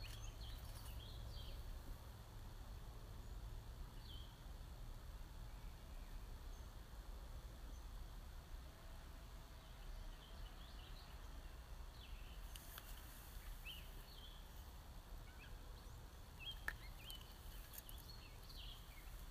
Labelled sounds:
Grey Catbird (Dumetella carolinensis)
- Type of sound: song